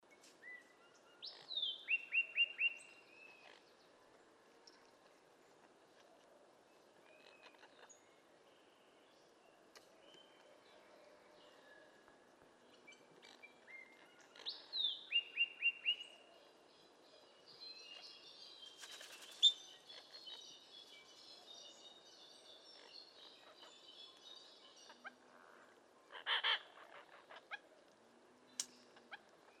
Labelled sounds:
Sinaloa Wren (Thryophilus sinaloa)
- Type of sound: song
- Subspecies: cinereus
- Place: Rancho Santa Barbara, Sonora, Mexico
- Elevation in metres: 1200
- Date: 2018-05-11 06:58